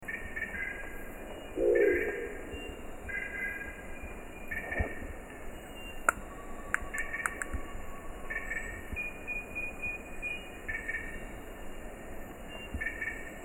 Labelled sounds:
Crested Owl (Lophostrix cristata)
- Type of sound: song
- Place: Machadinho d'Oeste, Rondônia, Brazil
- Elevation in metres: 90
- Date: 2014-02-08 06:00